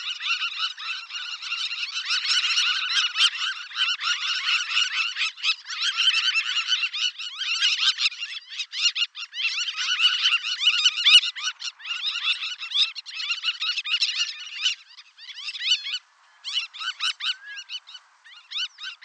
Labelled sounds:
Spot-breasted Lapwing (Vanellus melanocephalus)
- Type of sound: call